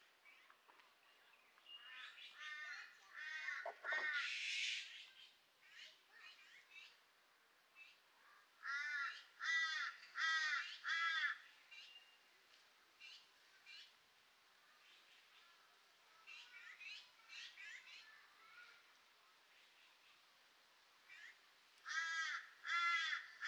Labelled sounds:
Large-billed Crow (Corvus macrorhynchos)
- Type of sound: call